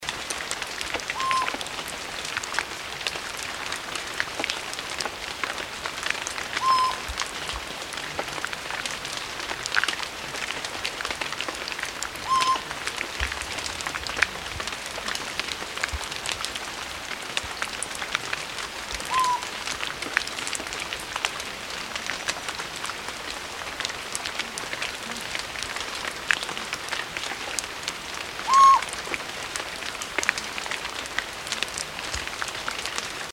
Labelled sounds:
Jocotoco Antpitta (Grallaria ridgelyi)
- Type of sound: call
- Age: juvenile
- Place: Zamora-Chinchipe: Reserva Tapichalaca, Ecuador
- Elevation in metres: 2580
- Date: 2008-01-21 09:15
- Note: A 1-month old juvenile. Humid forest